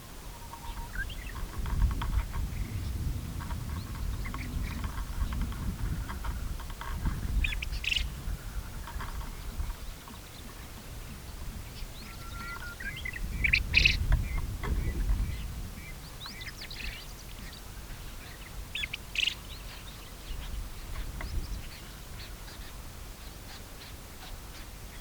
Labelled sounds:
Japanese Quail (Coturnix japonica)
- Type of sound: song